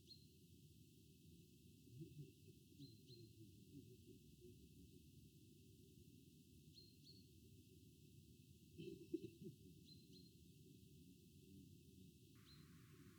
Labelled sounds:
Common Chaffinch (Fringilla coelebs)